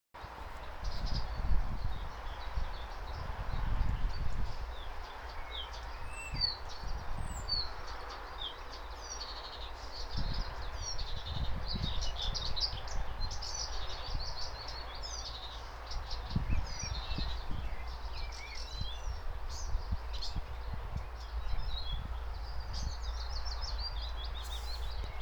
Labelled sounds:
Blyth's Reed Warbler (Acrocephalus dumetorum)
- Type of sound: song
- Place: Svartåmynningen, Linköping Municipality, Östergötlands län, Sweden
- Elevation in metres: 30
- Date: 2021-05-26 07:30